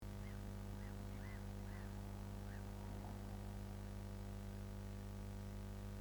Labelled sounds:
Black-headed Gull (Chroicocephalus ridibundus)
- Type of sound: nocturnal flight call
- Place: Arrondissement de Lisieux (near Petiville), Calvados, Normandie, France
- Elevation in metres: 20
- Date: 2023-06-16 02:00
- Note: Nycticorax?